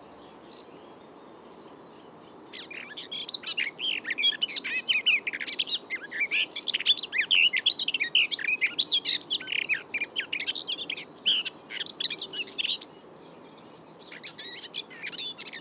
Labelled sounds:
Garden Warbler (Sylvia borin)
- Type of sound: song